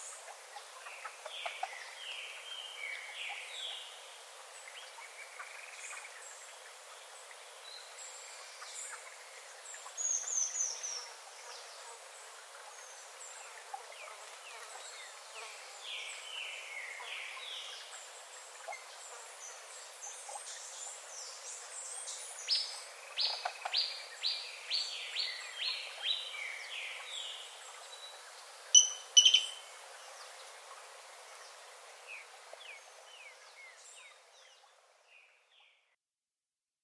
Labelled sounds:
Drab-breasted Bamboo Tyrant (Hemitriccus diops)
- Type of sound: call